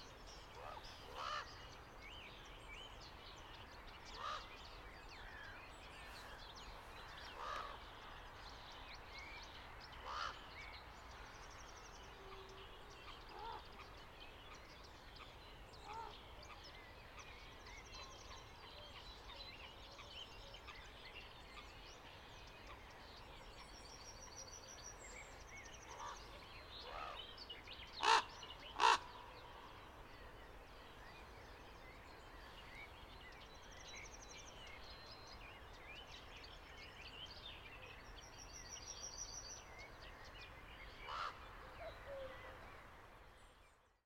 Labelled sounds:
Northern Raven (Corvus corax)
- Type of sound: call